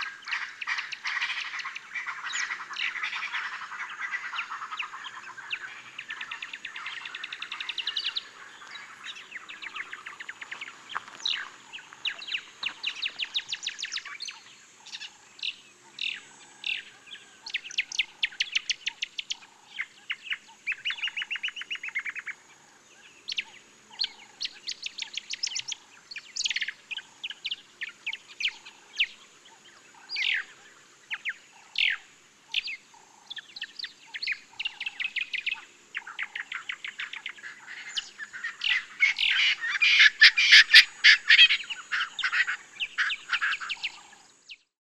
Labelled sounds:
Kalahari Scrub Robin (Cercotrichas paena)
- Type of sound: song